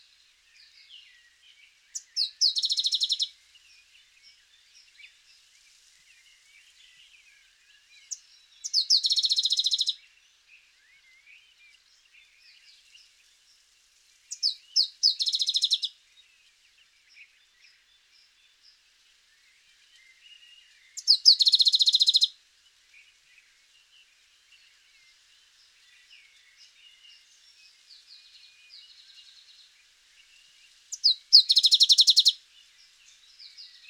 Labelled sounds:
Palestine Sunbird (Cinnyris osea)
- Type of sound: song